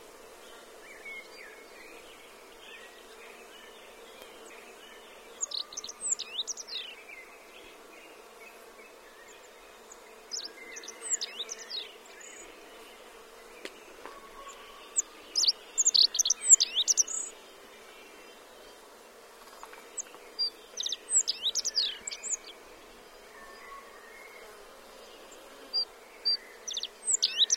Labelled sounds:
Rock Bunting (Emberiza cia)
- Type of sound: song